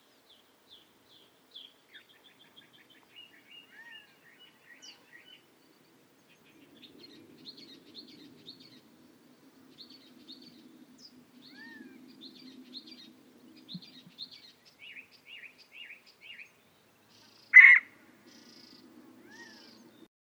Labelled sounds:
Scaled Quail (Callipepla squamata)